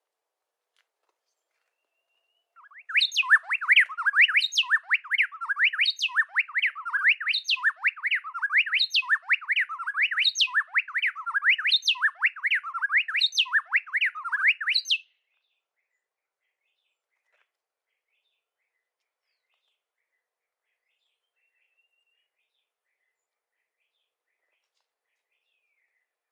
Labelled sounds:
Plain-tailed Wren (Pheugopedius euophrys)
- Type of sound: duet, song
- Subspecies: euophrys
- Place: Calacali (near Quito), Distrito Metropolitano de Quito, Pichincha, Ecuador
- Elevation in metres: 3000
- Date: 2016-01-26 08:00